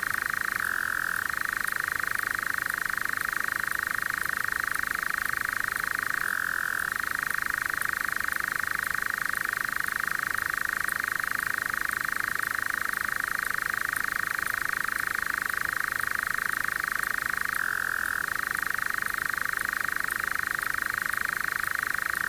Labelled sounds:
European Nightjar (Caprimulgus europaeus)
- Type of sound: song